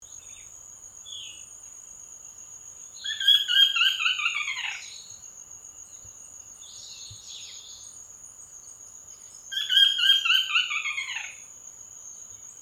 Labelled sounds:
Buff-throated Foliage-gleaner (Automolus ochrolaemus)
- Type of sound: song
- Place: Colibri Trail, Rio Ayampe Reserve, Manabí Province, Ecuador
- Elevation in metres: 30
- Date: 2022-02-24 08:30